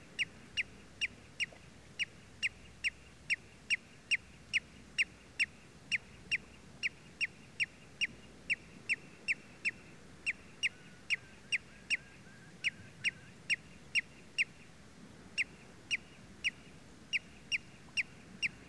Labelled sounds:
Common Redshank (Tringa totanus)
- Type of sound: alarm call